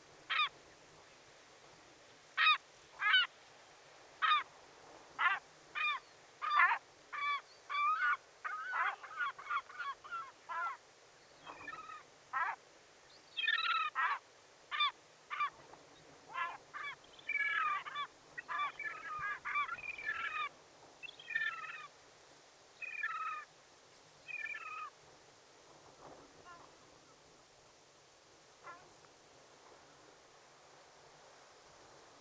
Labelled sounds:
Vega Gull (Larus vegae)